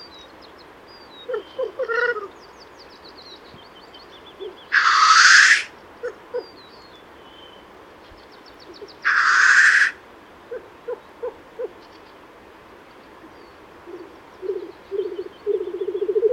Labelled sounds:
Black Grouse (Lyrurus tetrix)
- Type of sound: song